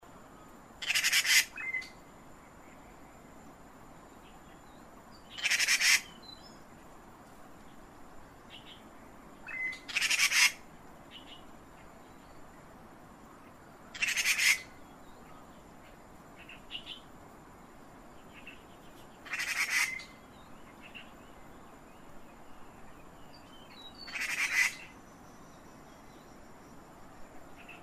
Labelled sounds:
Grey Treepie (Dendrocitta formosae)
- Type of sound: call
- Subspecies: formosae
- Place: Qimei, Ruisui Township, Hualien County, Taiwan
- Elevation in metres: 130
- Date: 2012-03-30 10:23
- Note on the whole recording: 2 individuals giving interesting duets. First part is the laughing notes by one individual and a perfectly matched 2-noted respond. Later a 2 noted "gaga" followed by the same respond as previous. At last both individuals changed to a more high pitch ended cry off, and then back to a 2 noted call